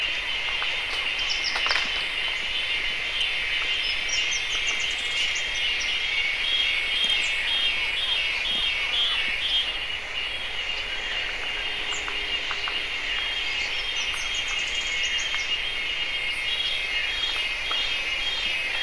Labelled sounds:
Ash-winged Antwren (Euchrepomis spodioptila)
- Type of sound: song
- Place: Lower Rio Caura area, Bolivar, Venezuela
- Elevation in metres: 50
- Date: 1997-03-25 09:30
- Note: ID certainty 90%. (Archiv. tape 57 side B track 27 seq. A)